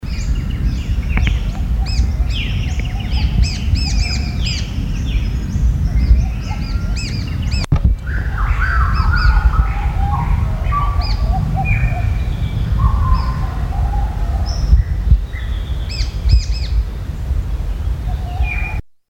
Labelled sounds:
White-throated Honeyeater (Melithreptus albogularis)
- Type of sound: call, song
- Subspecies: inopinatus
- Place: Coominglah Forest, North Burnett Regional, Queensland, Australia
- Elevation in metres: 500
- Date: 1998-04-22 09:00